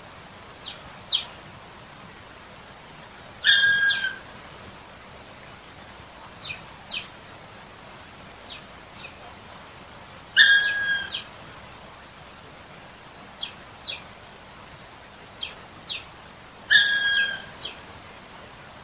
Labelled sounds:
Black Woodpecker (Dryocopus martius)